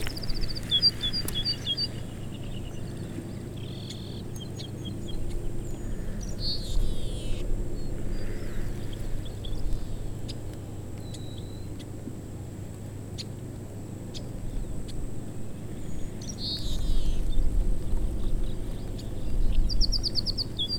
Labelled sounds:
Chestnut-capped Blackbird (Chrysomus ruficapillus)
- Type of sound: call, song
- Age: adult
- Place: Victoria, Entre Ríos, Argentina
- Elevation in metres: 10
- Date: 2023-10-08 10:53
- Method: in the hand